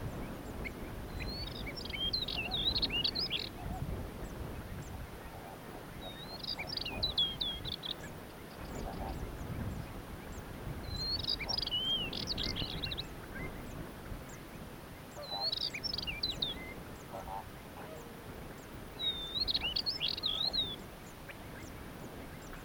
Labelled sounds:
Spectacled Warbler (Curruca conspicillata)
- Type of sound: song
- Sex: male
- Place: Saintes-Maries-de-la-Mer, Bouches-du-Rhône, Provence-Alpes-Côte d'Azur, France
- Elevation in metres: 0
- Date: 2019-03-30 07:30